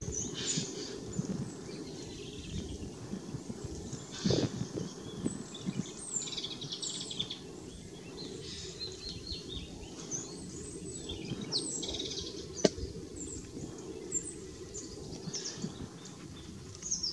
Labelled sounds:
European Robin (Erithacus rubecula)
- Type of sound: song
- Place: Bouzzen, commune de Bordj Ethar, wilaya de Jijel, Algeria
- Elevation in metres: 500
- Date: 2018-10-21 15:33
- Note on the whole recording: svp, j'attends une identification des chants